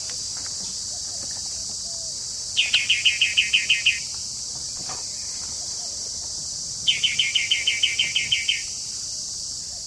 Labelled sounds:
Mangrove Vireo (Vireo pallens)
- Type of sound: song
- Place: Bahia de Chismuyo, Departamento de Valle, Honduras
- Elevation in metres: 10
- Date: 2018-06-24 09:30